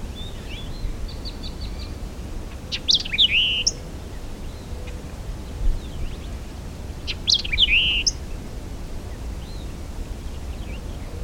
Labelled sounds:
White-eyed Vireo (Vireo griseus)
- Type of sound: song